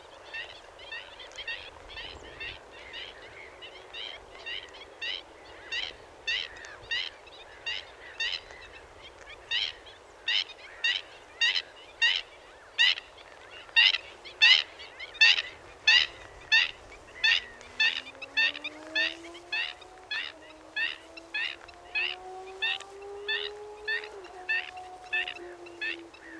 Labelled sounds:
Black-winged Stilt (Himantopus himantopus)
- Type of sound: flight call